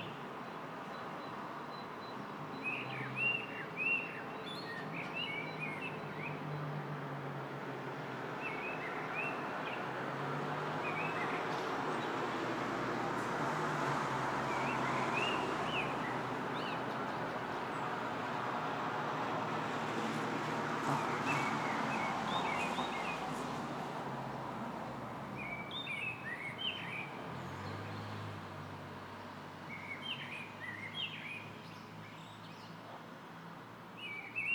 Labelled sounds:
Common Blackbird (Turdus merula)
- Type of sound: song